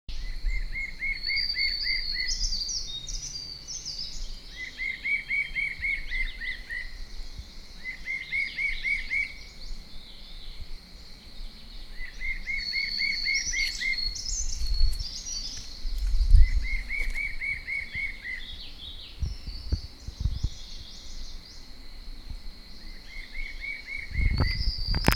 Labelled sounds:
Streaked Barwing (Actinodura souliei)
- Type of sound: song
- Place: Xujiaba, Ailaoshan, Jingdong, Yunnan, China
- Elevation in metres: 2600
- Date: 2016-05-10 10:00